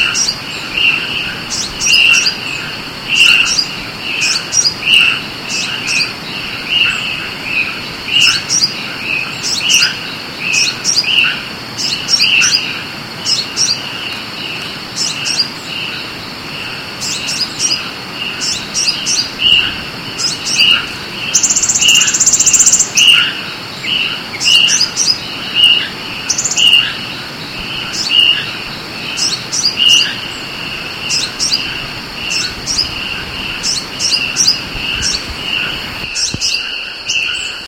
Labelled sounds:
Flaming Sunbird (Aethopyga flagrans)